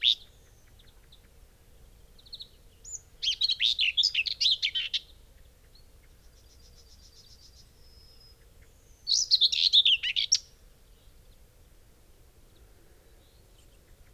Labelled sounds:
Common Whitethroat (Curruca communis)